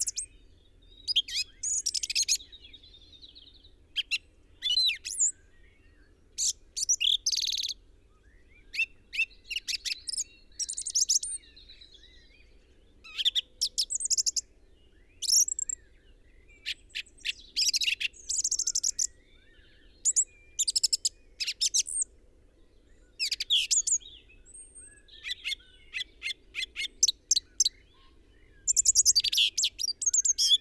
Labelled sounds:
Song Thrush (Turdus philomelos)
- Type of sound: song